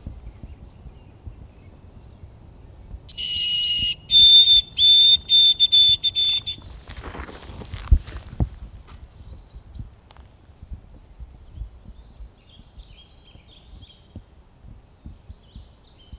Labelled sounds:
White-throated Sparrow (Zonotrichia albicollis)
- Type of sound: song